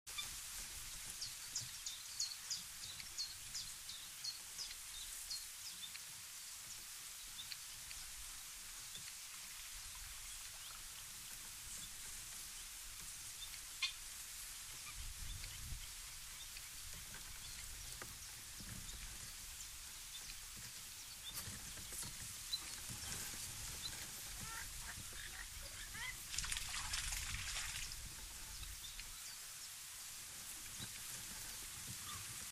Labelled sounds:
Bluethroat (Luscinia svecica)
- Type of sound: call
- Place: brazo del este, sevilla, andalucía, Spain
- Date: 2016-01-22